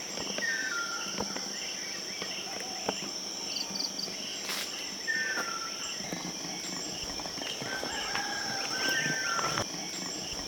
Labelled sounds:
Greater Racket-tailed Drongo (Dicrurus paradiseus)
- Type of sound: song
- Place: Shyam Nagar, North Andaman Islands India, India
- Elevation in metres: 10
- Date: 2022-03-19 04:50